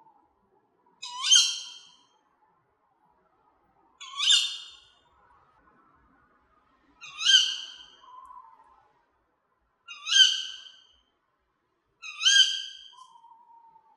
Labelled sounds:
Tawny Owl (Strix aluco)